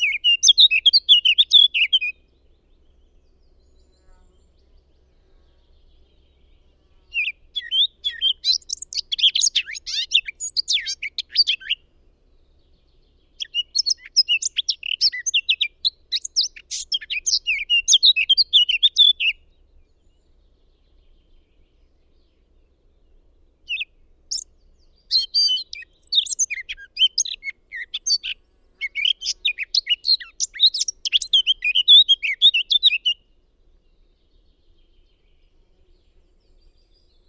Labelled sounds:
Eurasian Blackcap (Sylvia atricapilla)
- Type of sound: song